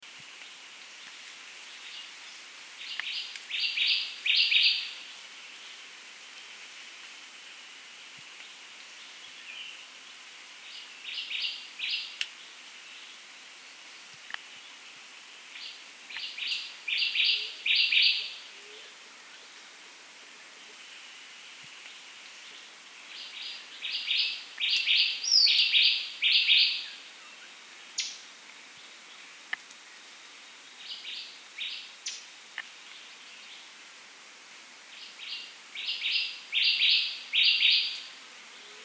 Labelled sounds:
Evergreen Forest Warbler (Bradypterus lopezi)
- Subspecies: thoracica